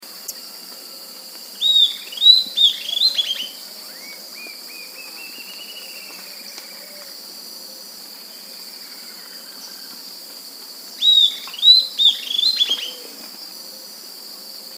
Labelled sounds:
Southern Antpipit (Corythopis delalandi)
- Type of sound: song
- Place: RPPN Vale dos Ipês, Cláudio, Minas Gerais, Brazil
- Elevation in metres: 800
- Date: 2021-01-10 07:00